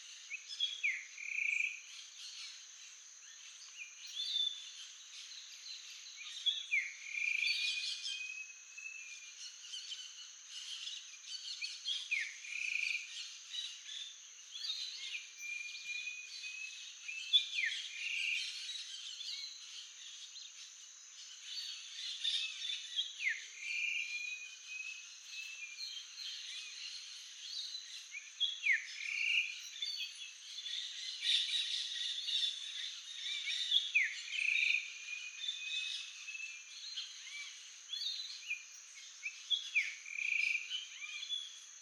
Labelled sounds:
Striped Cuckoo (Tapera naevia)
- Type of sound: song